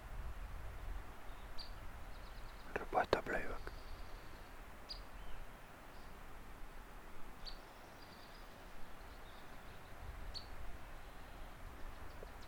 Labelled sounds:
Buff-winged Cinclodes (Cinclodes fuscus)